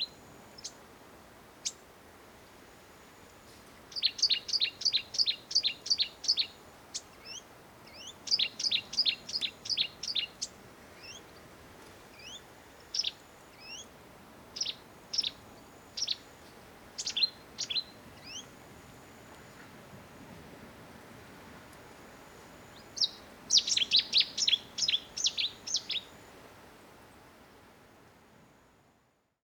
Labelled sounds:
Cetti's Warbler (Cettia cetti)
- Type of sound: song